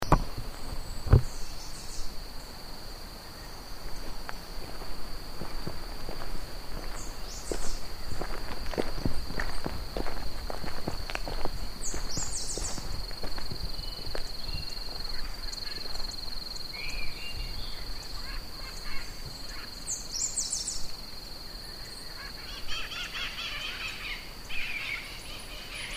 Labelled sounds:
Fulvous-headed Brushfinch (Atlapetes fulviceps)
- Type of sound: song
- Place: A 2 km al W de El Monolito, límite del PN Calilegua, Jujuy, Argentina
- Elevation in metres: 1800
- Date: 2013-01-29 11:30